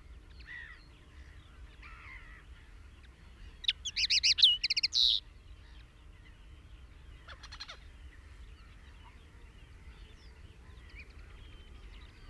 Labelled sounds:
Common Linnet (Linaria cannabina)